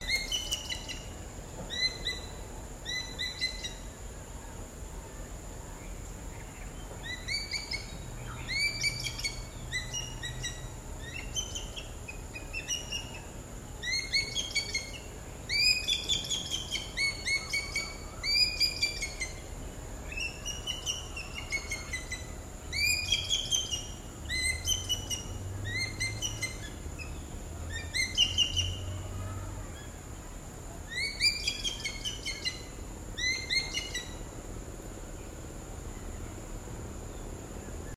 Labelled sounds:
Changeable Hawk-Eagle (Nisaetus cirrhatus)
- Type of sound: call, subsong
- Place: Baduraliya western province, Sri Lanka
- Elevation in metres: 30
- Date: 2020-04-17 11:00